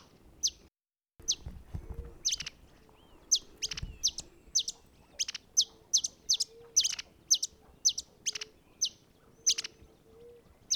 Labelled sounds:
White-throated Tyrannulet (Mecocerculus leucophrys)
- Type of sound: dawn song